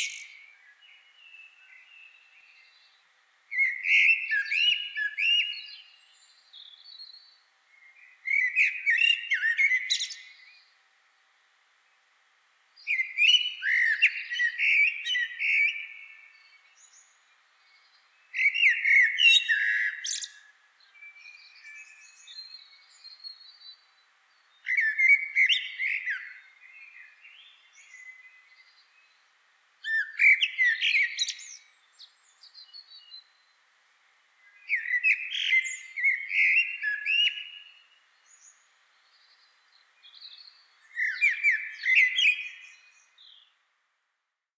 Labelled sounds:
Common Blackbird (Turdus merula)
- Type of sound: dawn song